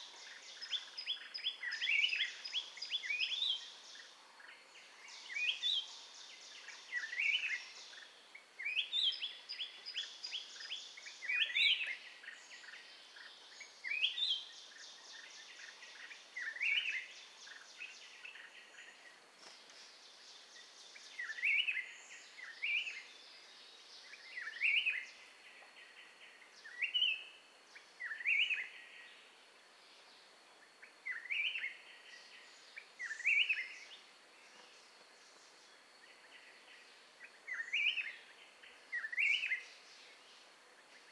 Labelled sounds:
Black-crested Bulbul (Rubigula flaviventris)